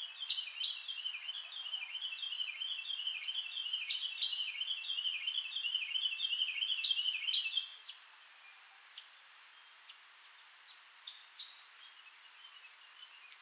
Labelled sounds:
Grey Longbill (Macrosphenus concolor)
- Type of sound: song